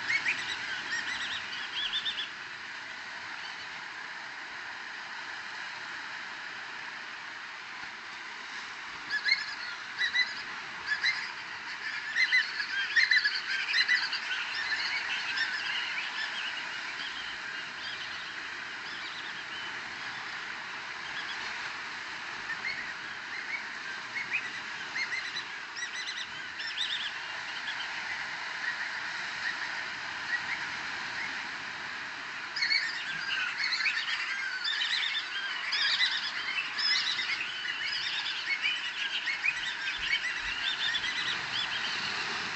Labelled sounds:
Barolo Shearwater (Puffinus baroli)